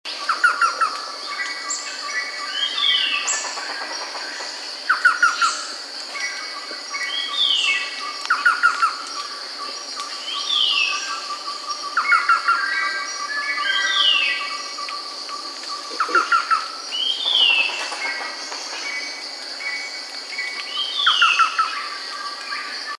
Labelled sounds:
Orange-breasted Trogon (Harpactes oreskios)
- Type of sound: song
- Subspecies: stellae
- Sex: male
- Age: adult
- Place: Gia Canh, Định Quán District, Dong Nai, Vietnam
- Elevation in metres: 130
- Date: 2023-03-24 06:30
- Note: Same as XC799457